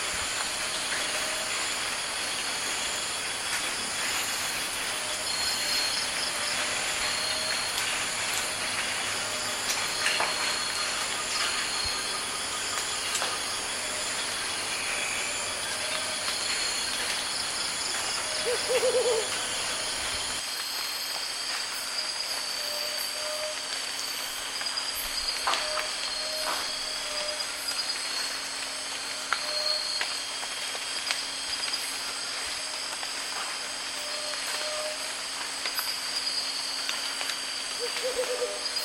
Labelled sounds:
Brown Wood Owl (Strix leptogrammica)
- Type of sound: call